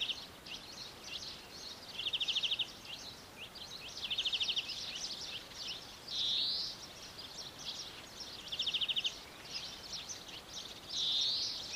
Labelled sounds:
European Greenfinch (Chloris chloris)
- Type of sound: song